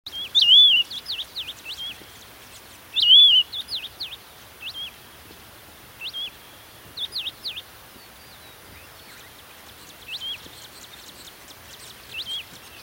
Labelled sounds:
Yellow-throated Longclaw (Macronyx croceus)
- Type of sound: song
- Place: Manzini, Swaziland
- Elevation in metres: 700
- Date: 2017-10-21 06:45